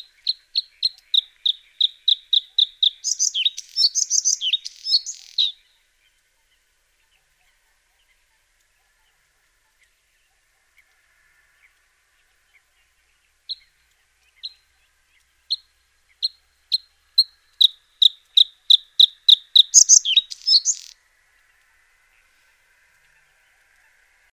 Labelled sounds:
Bluethroat (Luscinia svecica)
- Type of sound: song